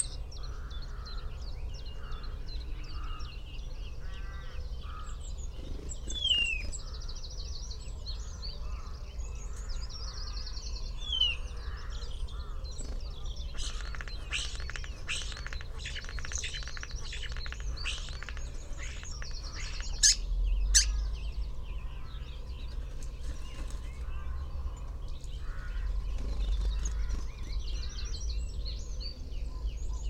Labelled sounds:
Common Starling (Sturnus vulgaris)
- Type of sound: song